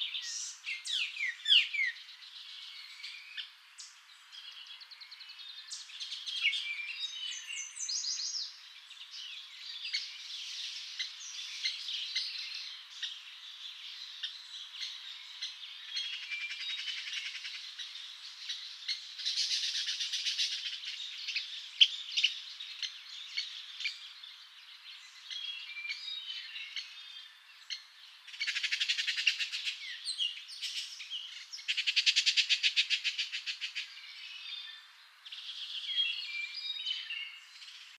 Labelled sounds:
Bullock's Oriole (Icterus bullockii)